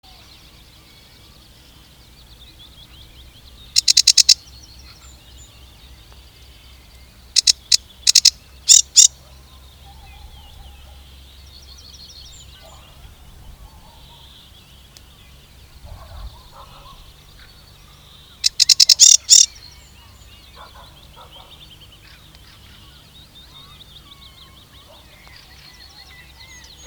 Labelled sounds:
Sedge Warbler (Acrocephalus schoenobaenus)
- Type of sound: call, song
- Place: Zapolyarnyy rayon, Nenetskiy, Russian Federation
- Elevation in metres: 0
- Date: 2017-06-22 22:30